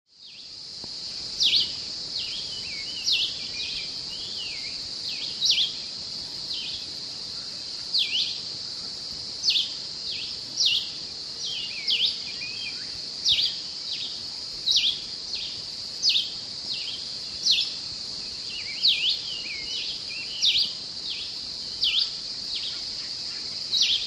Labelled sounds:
Chivi Vireo (Vireo chivi)
- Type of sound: song
- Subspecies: griseobarbatus
- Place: Reserva Natural La Ceiba (Zapotillo - Loja) La Manga, Ecuador
- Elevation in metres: 550
- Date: 2015-04-20 07:15